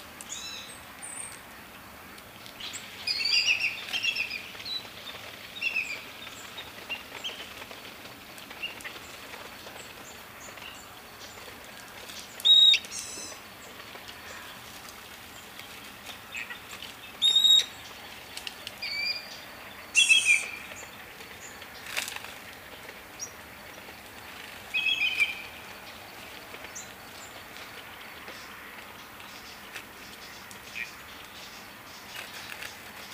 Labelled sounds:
Northern Beardless Tyrannulet (Camptostoma imberbe)
- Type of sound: call